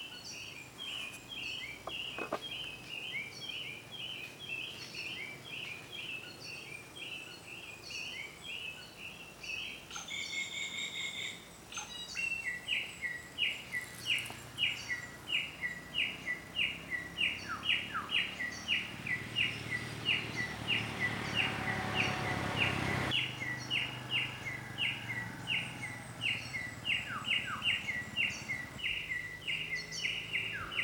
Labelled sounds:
Bare-throated Whistler (Pachycephala nudigula)
- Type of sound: song
- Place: Danau Rana Mese, Flores, Indonesia
- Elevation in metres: 1200
- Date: 2014-09-04 08:00
- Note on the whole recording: Several recordings in one. Passing and honking cars have been cut out